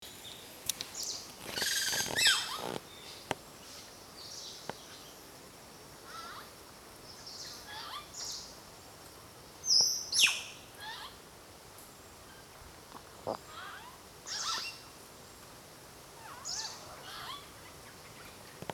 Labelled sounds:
Southern Hill Myna (Gracula indica)
- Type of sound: song
- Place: Nilambur, Malappuram, Kerala, India
- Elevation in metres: 30
- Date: 2014-11-08 12:30